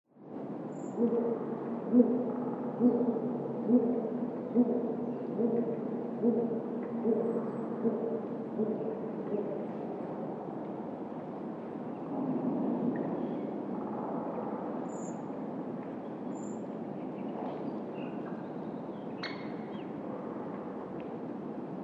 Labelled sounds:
Great Grey Owl (Strix nebulosa)
- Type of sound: song
- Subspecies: lapponica
- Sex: male
- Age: adult
- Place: Gmina Stary Brus (near Kołacze), Powiat włodawski, Lubelskie, Poland
- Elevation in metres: 160
- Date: 2021-03-19 12:00